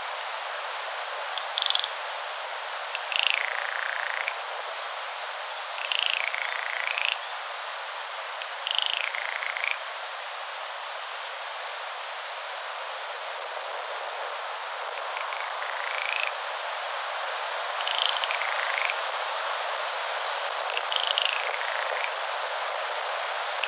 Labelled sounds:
Baillon's Crake (Zapornia pusilla)
- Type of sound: song